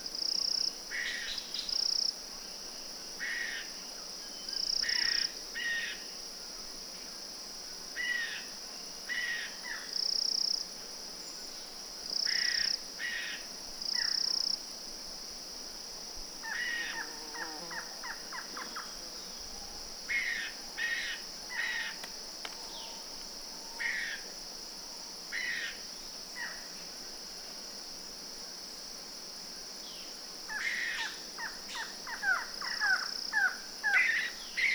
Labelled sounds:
Northern Slaty Antshrike (Thamnophilus punctatus)